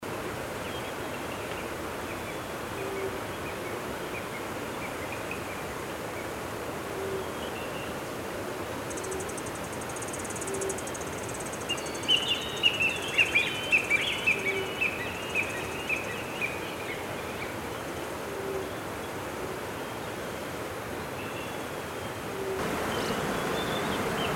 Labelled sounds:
Strong-billed Woodcreeper (Xiphocolaptes promeropirhynchus)
- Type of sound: song
- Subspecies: promeropirhynchus
- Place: Zamora-Chinchipe: above Río Blanco, Ecuador
- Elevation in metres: 2580
- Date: 2006-03-20 18:15